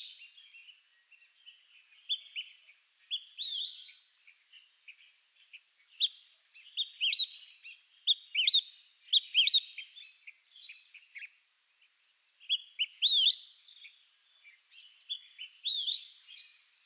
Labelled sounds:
Collared Finchbill (Spizixos semitorques)
- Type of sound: song